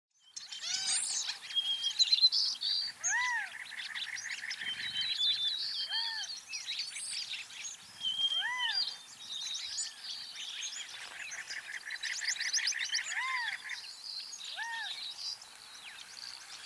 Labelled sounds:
White-crowned Sparrow (Zonotrichia leucophrys)
- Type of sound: call, song
- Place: bird feeders on Foothills Road, Portal, Arizona, United States
- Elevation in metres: 1400
- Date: 2015-03-30 11:48
- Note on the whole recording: a couple dozen noisy White-crowned Sparrows around busy bird feeders making a variety of vocalizations both Pyrrhuloxia and Northern Cardinal present, not sure which one is singing